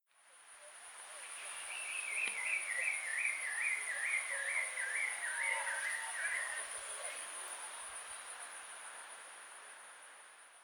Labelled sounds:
Brown-crowned Tchagra (Tchagra australis)
- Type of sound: song
- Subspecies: ussheri
- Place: Libassa Ecolodge, Margibi, Liberia
- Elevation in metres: 10
- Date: 2015-05-30 17:00